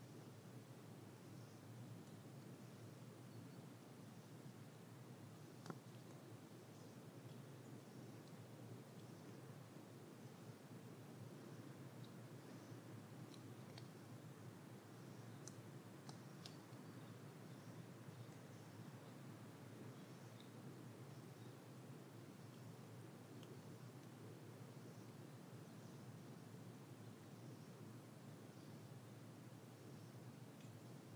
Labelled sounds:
Eurasian Wren (Troglodytes troglodytes)
- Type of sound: alarm call